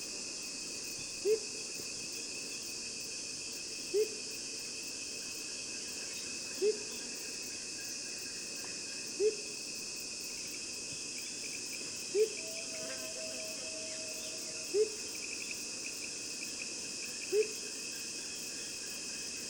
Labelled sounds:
Yellow-billed Barbet (Trachyphonus purpuratus)
- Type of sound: song